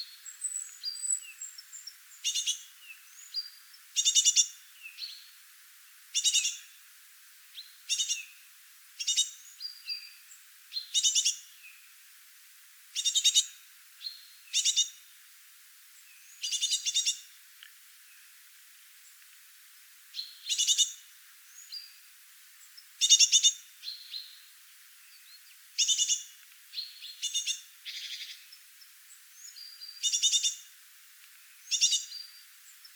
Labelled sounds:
Eurasian Blue Tit (Cyanistes caeruleus)
- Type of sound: alarm angry(?)